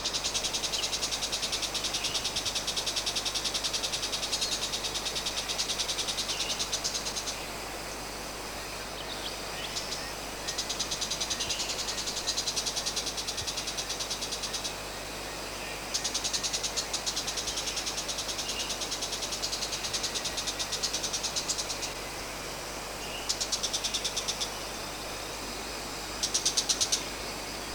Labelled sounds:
Tiger Shrike (Lanius tigrinus)
- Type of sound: call
- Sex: male
- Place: Below the Gap, at base of Fraser's Hill, Pahang, Malaysia
- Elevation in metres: 800
- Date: 1988-04-06 07:30
- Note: One male on open grassy slopes below main road